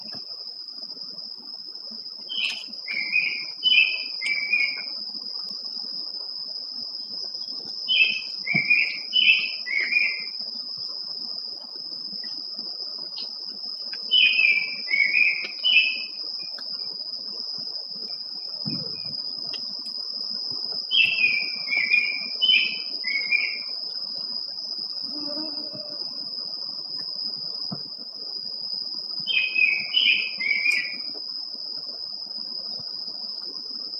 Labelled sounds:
Red-crowned Ant Tanager (Habia rubica)
- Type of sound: song
- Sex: male
- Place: Anhembi, São Paulo, Brazil
- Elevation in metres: 550
- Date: 2019-05-12 11:00